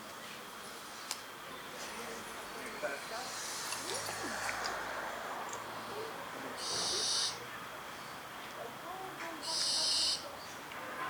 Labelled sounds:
Western Barn Owl (Tyto alba)